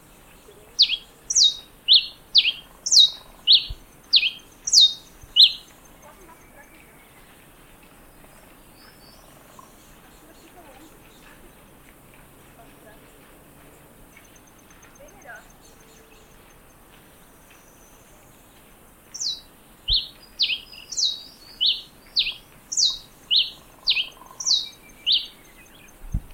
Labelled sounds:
Red Pileated Finch (Coryphospingus cucullatus)
- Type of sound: song
- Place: Campeche, Florianópolis, Santa Catarina state, Brazil
- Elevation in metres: 300
- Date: 2015-12-28 09:00